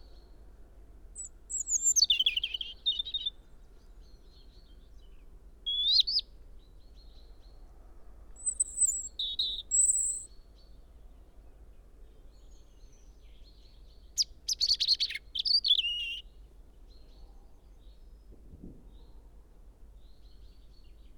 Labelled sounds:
European Robin (Erithacus rubecula)
- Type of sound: song